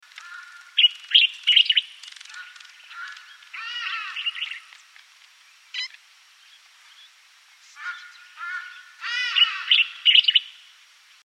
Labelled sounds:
Cape Bulbul (Pycnonotus capensis)
- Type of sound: call
- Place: De Hoop Nature Reserve, South Africa
- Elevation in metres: 100
- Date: 2010-07-24 10:31